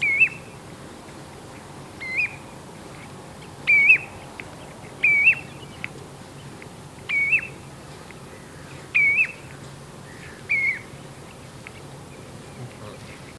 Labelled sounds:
Common Ringed Plover (Charadrius hiaticula)
- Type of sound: call